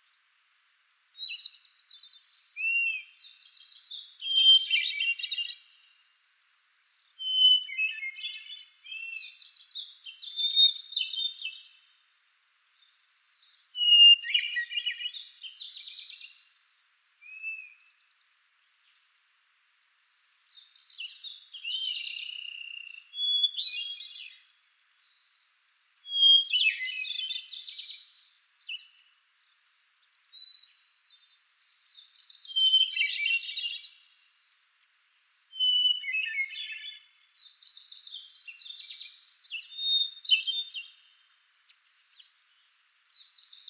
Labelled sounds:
Hermit Thrush (Catharus guttatus)
- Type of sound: song